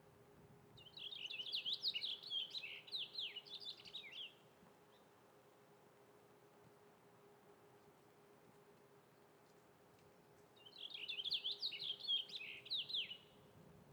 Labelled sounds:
Purple Finch (Haemorhous purpureus)
- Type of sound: song
- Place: Williams Lake Airport, Cariboo, British Columbia, Canada
- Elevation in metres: 950
- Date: 2017-05-04 12:14
- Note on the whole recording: Recorded on iPhone 5s using Voice Record Pro and Rode VideoMic Me